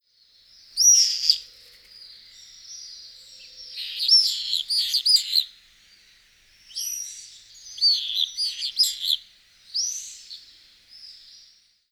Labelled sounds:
Pallid Swift (Apus pallidus)
- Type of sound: call, duet
- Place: Sevilla, Spain
- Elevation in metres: 10
- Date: 2018-07-02 21:00